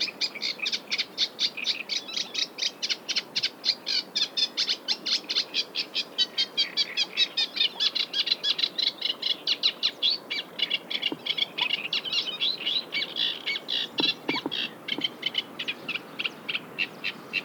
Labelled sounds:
Eurasian Reed Warbler (Acrocephalus scirpaceus)
- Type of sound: song